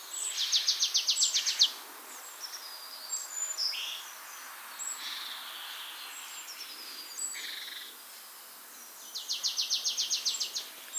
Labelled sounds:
Marsh Tit (Poecile palustris)